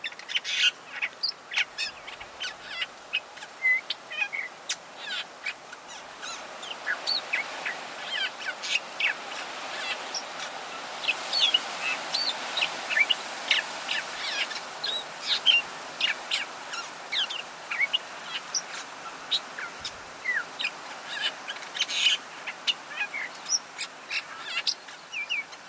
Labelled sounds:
Greater Blue-eared Starling (Lamprotornis chalybaeus)
- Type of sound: song
- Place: Ol Pajeta Conservancy, Laikipia, Kenya
- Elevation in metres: 1800
- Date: 2015-05-03 10:00
- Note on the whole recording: Large nesting colony 20 metres above ground